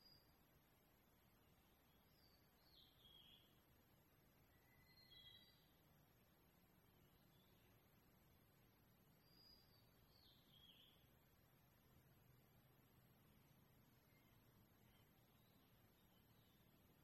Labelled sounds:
White-tailed Robin (Myiomela leucura)
- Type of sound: song